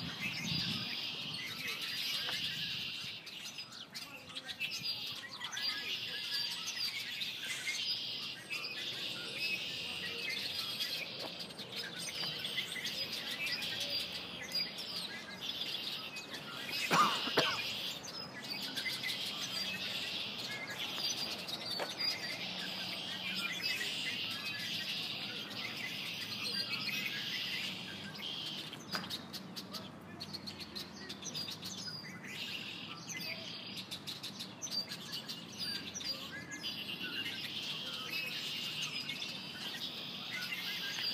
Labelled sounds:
Red-winged Blackbird (Agelaius phoeniceus)